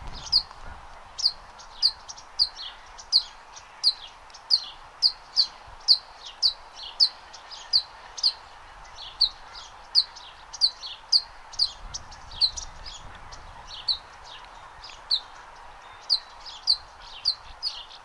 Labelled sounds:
Abert's Towhee (Melozone aberti)
- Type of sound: call